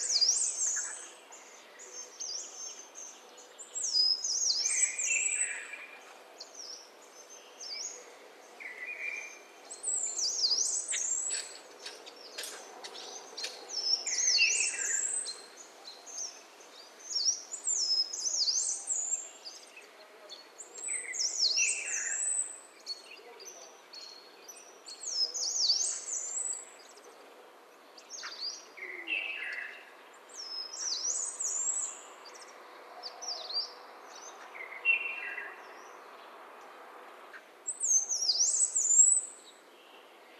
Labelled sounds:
Yellow-browed Warbler (Phylloscopus inornatus)